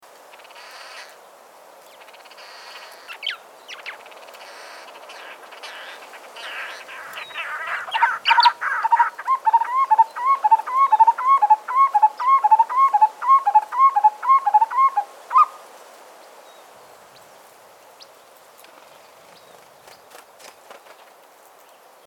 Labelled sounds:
Black-collared Barbet (Lybius torquatus)
- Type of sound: song
- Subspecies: torquatus
- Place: Faan Meintjes Nature Reserve (near Klerksdorp), Southern DC, North West, South Africa
- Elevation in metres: 1400
- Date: 2019-10-28 08:22